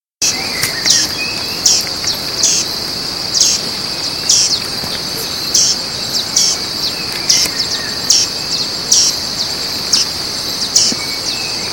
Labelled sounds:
Rufescent Prinia (Prinia rufescens)
- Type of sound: call
- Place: Manmao, Arunachal Pradesh, India
- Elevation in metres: 550
- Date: 2013-10-16 16:00